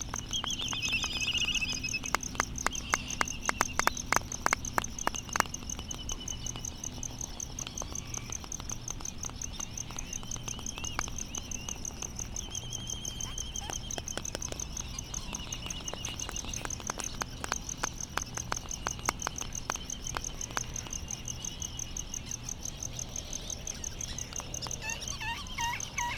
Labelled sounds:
Laysan Albatross (Phoebastria immutabilis)